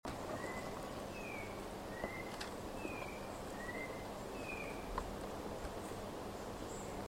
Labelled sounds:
Russet-tailed Thrush (Zoothera heinei)
- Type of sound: song
- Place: Lamington NP, Australia
- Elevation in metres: 750
- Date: 2013-10-17 06:30
- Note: Unobtrusive and rather quiet, I presume this to be a snippet of some kind of song